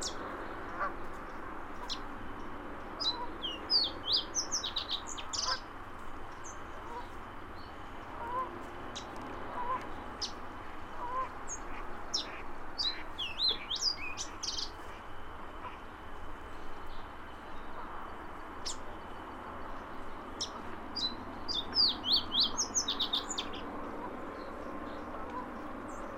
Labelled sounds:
Sooty Fox Sparrow (Passerella unalaschcensis)